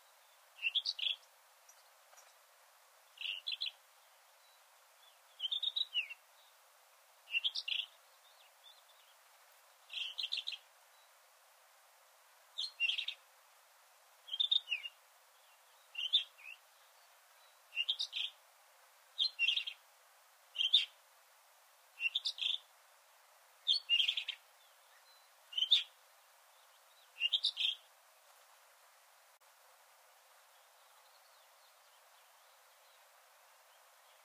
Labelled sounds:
Rufous-tailed Scrub Robin (Cercotrichas galactotes)